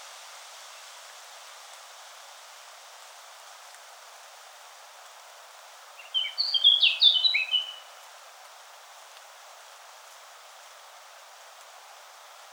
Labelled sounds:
Eurasian Blackcap (Sylvia atricapilla)
- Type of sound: song